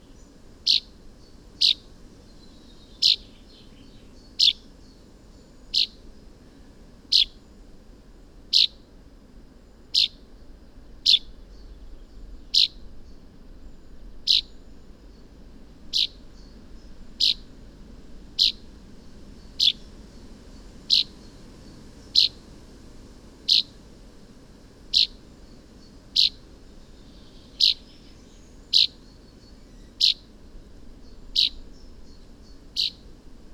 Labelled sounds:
Common Chaffinch (Fringilla coelebs)
- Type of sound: call
- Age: juvenile
- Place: Vigneux-de-Bretagne, Loire-Atlantique, Pays de la Loire, France
- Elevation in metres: 80
- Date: 2017-06-05 15:35
- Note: Tascam DR05 - Wildtroncis parabole